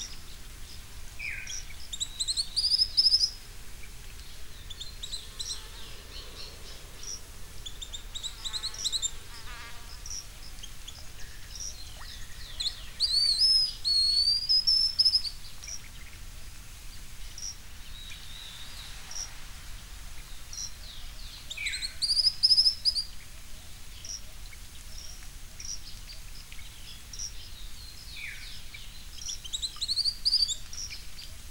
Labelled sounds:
White-naped Xenopsaris (Xenopsaris albinucha)
- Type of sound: song